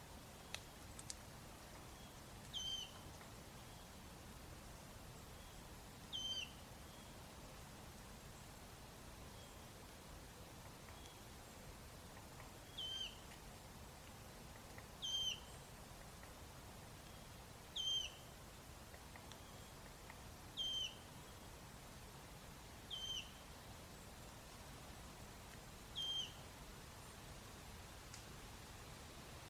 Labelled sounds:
Wood Warbler (Phylloscopus sibilatrix)
- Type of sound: call